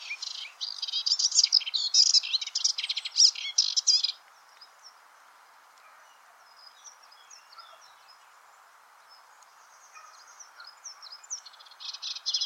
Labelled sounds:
Melodious Warbler (Hippolais polyglotta)
- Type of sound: song
- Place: Percurso Ornitológico de São Vicente, Braga, Portugal
- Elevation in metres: 190
- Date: 2024-04-29 10:11